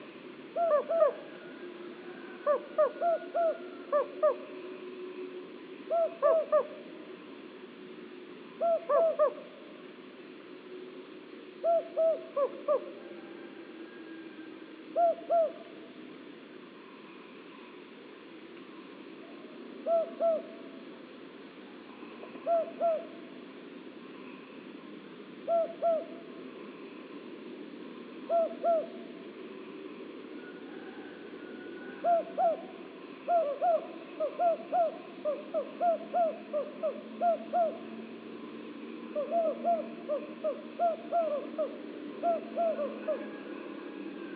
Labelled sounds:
Timor Boobook (Ninox fusca)
- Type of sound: song
- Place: Camplong Forest Patch, West Timor, Indonesia
- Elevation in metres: 240
- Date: 2017-06-21 05:00